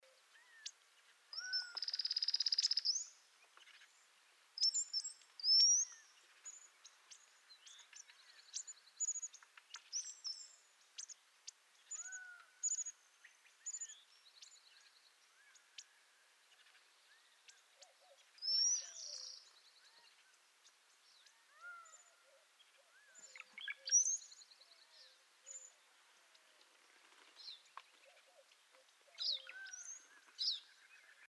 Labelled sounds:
Brown-headed Cowbird (Molothrus ater)
- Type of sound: call, song
- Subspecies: obscurus
- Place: Silver Creek, Cave Creek Canyon, Cochise County, Arizona, United States
- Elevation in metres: 1500
- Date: 2015-05-04 08:25
- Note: male on top of a distant tree